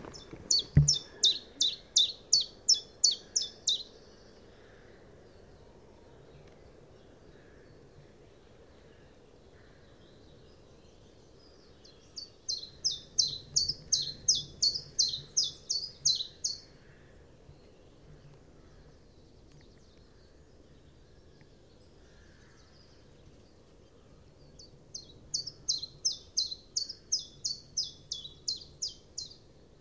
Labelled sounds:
Common Chiffchaff (Phylloscopus collybita)
- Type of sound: song
- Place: Ireland, Cork, County Cork
- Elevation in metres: 260
- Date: 2020-06-09 08:30